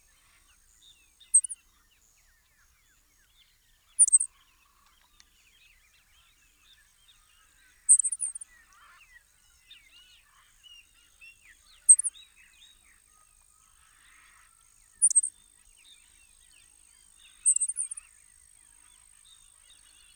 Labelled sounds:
Black-masked Finch (Coryphaspiza melanotis)
- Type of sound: song